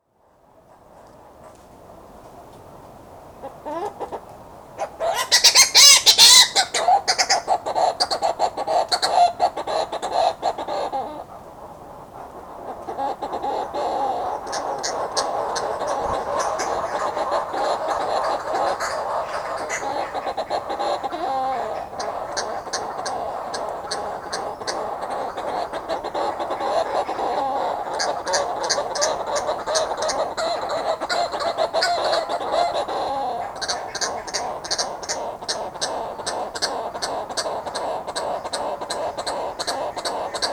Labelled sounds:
Broad-billed Prion (Pachyptila vittata)
- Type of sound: call, song
- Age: adult
- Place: Rangatira (below the summit), Chatham Islands, New Zealand
- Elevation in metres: 130
- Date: 2021-02-16 01:50
- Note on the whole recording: There's a few hundred thousand pairs of Broad-billed Prions on Rangatira/South East Island. They're only just starting to return to the island in mid-Feb so they get much noisier than this in a month or two!